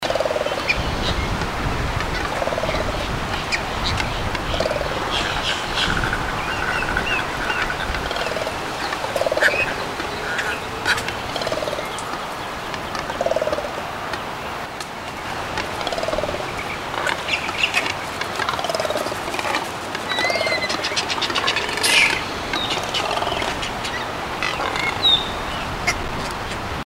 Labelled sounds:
Double-crested Cormorant (Nannopterum auritum)
- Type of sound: call
- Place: Wakodahatchee Wetlands, Palm Beach Co., Florida, United States
- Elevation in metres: 10
- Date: 2013-04-12 10:30
- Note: Several birds including young looking like they were begging for food from some adults in a dead tree in the wetlands